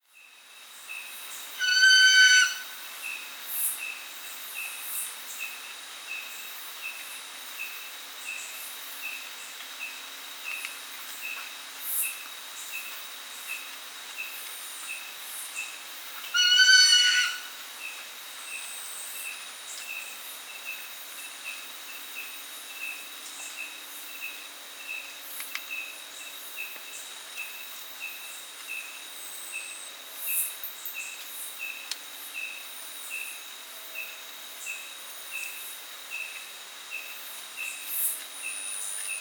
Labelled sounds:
Buffy Fish Owl (Ketupa ketupu)
- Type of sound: call, scream
- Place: Khlong Suan, Khlong Saeng Wildlife Sanctuary, Suratthani Province, Thailand
- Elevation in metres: 110
- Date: 2016-01-05 22:00